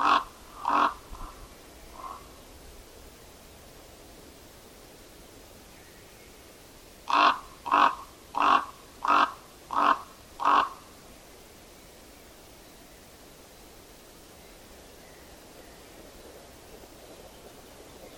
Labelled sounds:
Northern Raven (Corvus corax)
- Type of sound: call